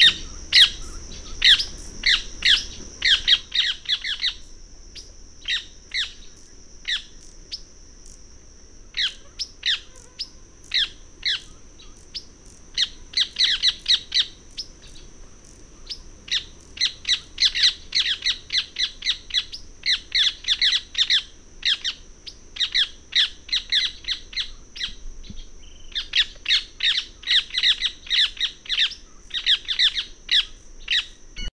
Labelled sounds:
Rufous Hornero (Furnarius rufus)
- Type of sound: call